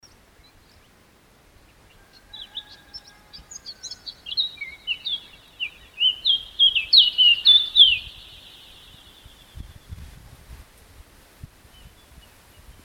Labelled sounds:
Eurasian Blackcap (Sylvia atricapilla)
- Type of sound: song
- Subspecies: gularis
- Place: Santiago, Cape Verde
- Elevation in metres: 320
- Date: 2016-04-28 16:00